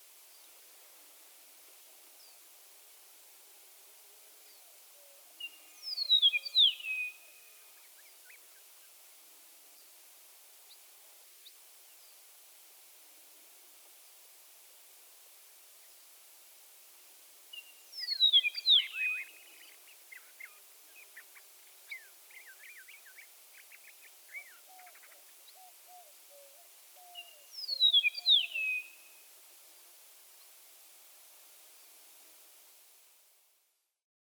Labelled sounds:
Eastern Meadowlark (Sturnella magna)
- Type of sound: song